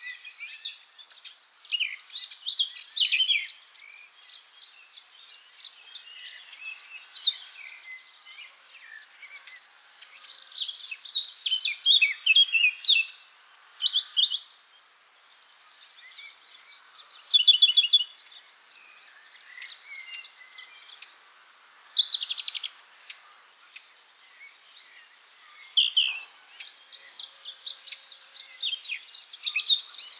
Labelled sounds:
Eurasian Blackcap (Sylvia atricapilla)
- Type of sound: song